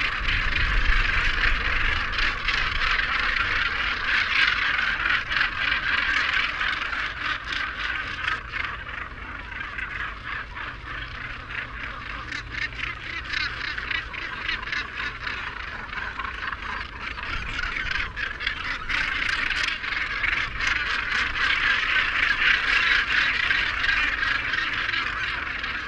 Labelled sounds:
Northern Gannet (Morus bassanus)